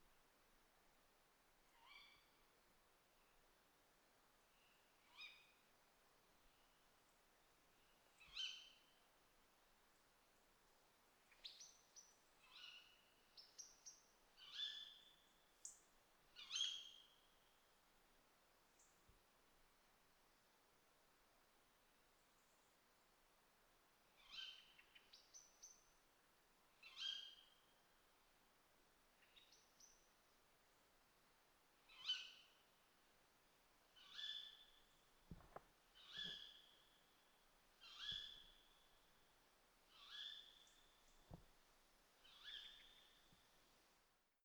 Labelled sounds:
Tawny Owl (Strix aluco)